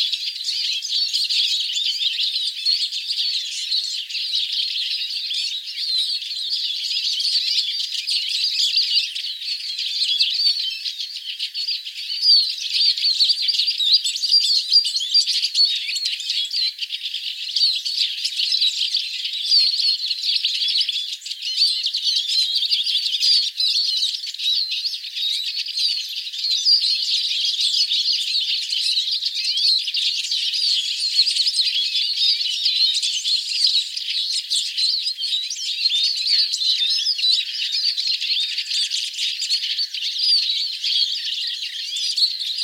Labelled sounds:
Eurasian Siskin (Spinus spinus)
- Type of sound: song